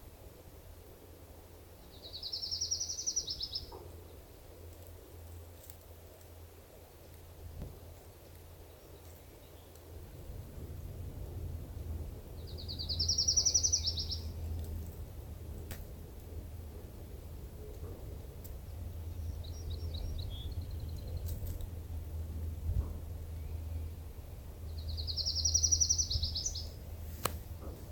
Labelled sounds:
Lucy's Warbler (Leiothlypis luciae)
- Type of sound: song